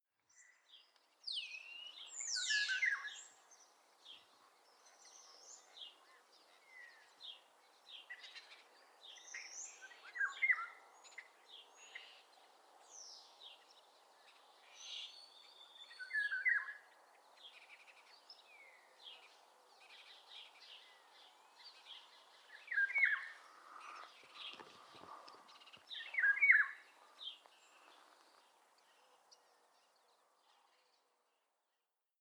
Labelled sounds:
Eurasian Golden Oriole (Oriolus oriolus)
- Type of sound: song
- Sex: male
- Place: El Condado (near Almonte), Huelva, Andalucía, Spain
- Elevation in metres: 40
- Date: 2018-08-05 09:04